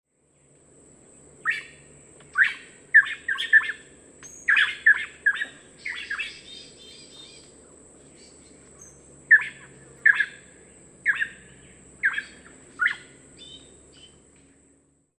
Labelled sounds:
Polynesian Wattled Honeyeater (Foulehaio carunculatus)
- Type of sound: call, song
- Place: Upolu, Vailima, Villa Vailima, Western Samoa
- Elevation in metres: 190
- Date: 2012-07-13 13:35
- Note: Birds foraging in flowering palm tree. -used:no